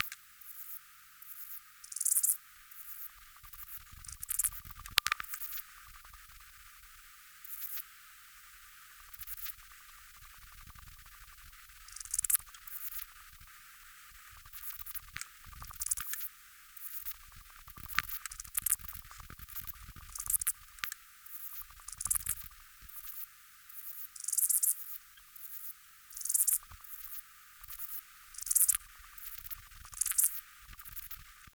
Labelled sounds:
Zapatero's Saddle Bush-cricket (Albarracinia zapaterii)
- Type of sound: calling song
- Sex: male
- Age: adult
- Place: Teruel, Sierra de Penaroya, Spain
- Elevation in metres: 1900
- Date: 1980-09-10 14:00
- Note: Filename: edza8021.wav; light: sun; tape no.: U19/80r; oder CH2033, CH2038,CH2039; im Hintergrund Ephipppigerida areolaria